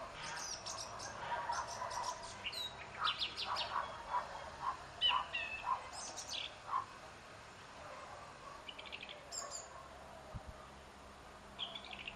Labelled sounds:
Song Thrush (Turdus philomelos)
- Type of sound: song